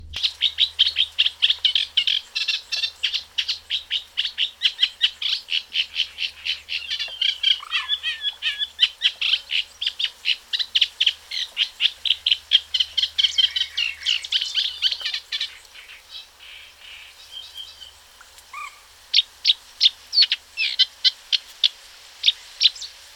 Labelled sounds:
Eurasian Reed Warbler (Acrocephalus scirpaceus)
- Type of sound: song
- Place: Lattes, Hérault, Languedoc-Roussillon Midi-Pyrénées, France
- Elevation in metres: 0
- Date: 2017-05-18 10:00
- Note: Tascam DR05 - Parabole Wildtronics preamplified 48kHz 24 bits. Amplified and bass filter by Audacity. 34-LATTES, réserve du Méjean, le 18 mai 2017